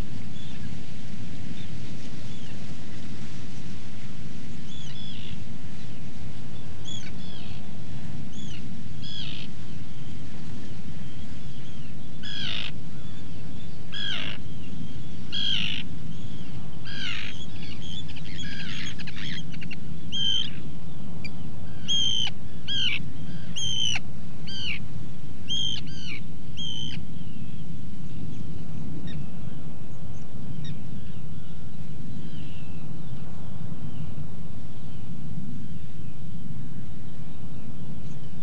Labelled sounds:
Common Tern (Sterna hirundo)
- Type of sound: nocturnal flight call